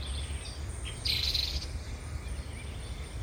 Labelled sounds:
Small-billed Elaenia (Elaenia parvirostris)
- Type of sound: call
- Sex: female, male
- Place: Near Eclusa, Capão do Leão, Rio Grande do Sul, Brazil
- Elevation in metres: 10
- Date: 2019-10-10 09:30
- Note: Response to playback of the song. Two birds involved (probably a male and a female). The song was not emitted, apparently, because the birds were already paired. However, whenever they encountered themselves real close (same branch, within a few centimeters), they would emit this voice. In restinga forest